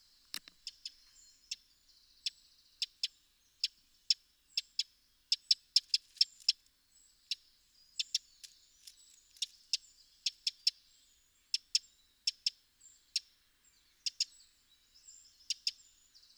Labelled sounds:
Eurasian Wren (Troglodytes troglodytes)
- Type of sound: alarm call